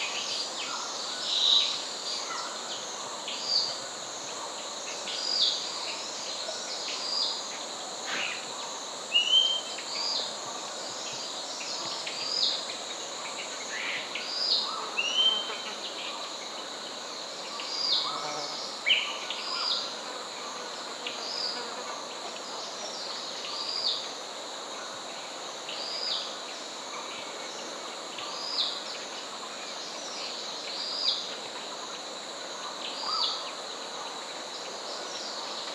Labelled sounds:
Lesser Racket-tailed Drongo (Dicrurus remifer)